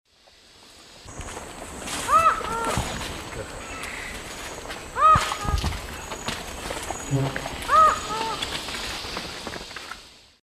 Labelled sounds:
Laughing Falcon (Herpetotheres cachinnans)
- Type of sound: call
- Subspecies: cachinnans
- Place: Pastaza: Kapawi area, left bank Río Pastaza, Ecuador
- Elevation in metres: 250
- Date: 2001-01-13